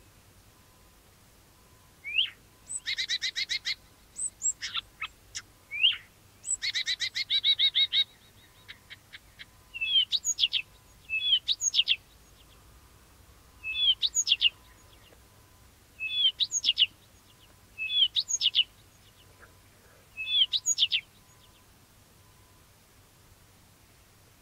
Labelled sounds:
Blyth's Reed Warbler (Acrocephalus dumetorum)